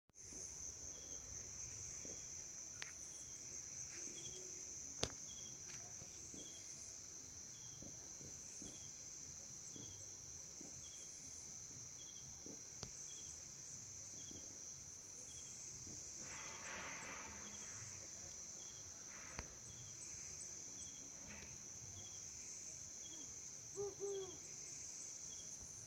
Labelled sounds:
Brown Wood Owl (Strix leptogrammica)
- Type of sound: call
- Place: Bardez (near Penha de França), North Goa, Goa, India
- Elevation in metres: 40
- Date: 2018-10-15 21:30
- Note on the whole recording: Bird kept calling for about 15-20 minutes from a high perch